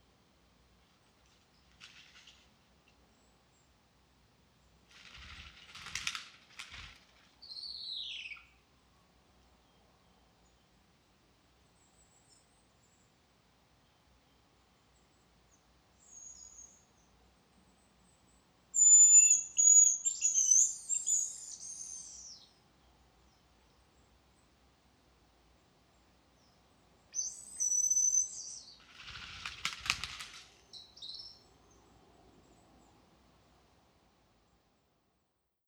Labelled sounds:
Hazel Grouse (Tetrastes bonasia)